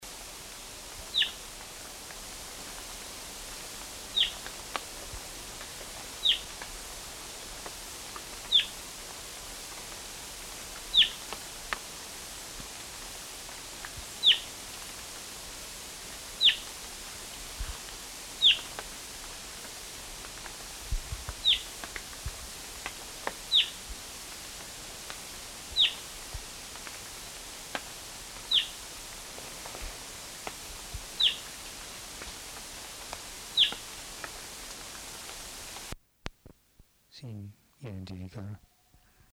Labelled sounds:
Slaty-crowned Antpitta (Grallaricula nana)
- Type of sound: call
- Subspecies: nana
- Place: Finca Yerbabuenal (sobre Toche), canon del rio Toche, Tolima, Colombia
- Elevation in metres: 2400
- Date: 1998-06-23 11:15